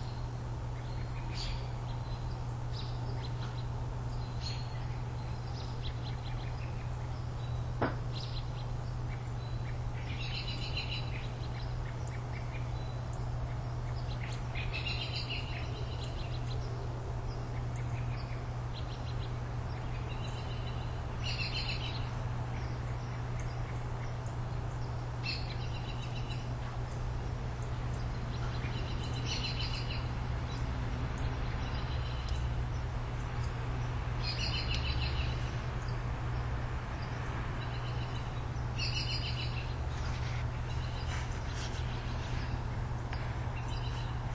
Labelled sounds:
American Robin (Turdus migratorius)
- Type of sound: call